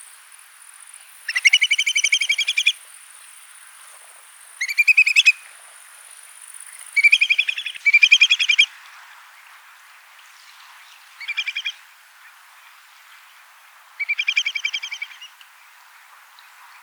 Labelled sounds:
Eurasian Whimbrel (Numenius phaeopus)
- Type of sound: flight call
- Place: Hyères, Var, Provence-Alpes-Côte d'Azur, France
- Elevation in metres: 0
- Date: 2017-06-18 20:00